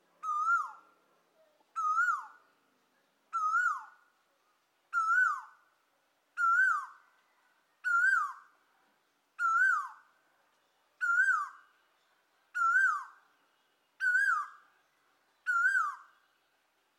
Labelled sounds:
Asian Koel (Eudynamys scolopaceus)
- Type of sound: song
- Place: Doi Lang, near Upper Army Checkpoint, Thailand
- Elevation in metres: 2000
- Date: 2020-01-29 08:30